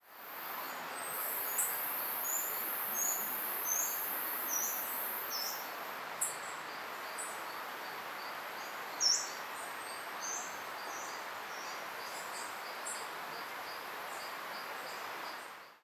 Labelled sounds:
White-whiskered Hermit (Phaethornis yaruqui)
- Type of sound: call, flight call
- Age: adult
- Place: Otongachi Reserve, Ecuador
- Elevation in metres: 850
- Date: 2023-07-12 10:30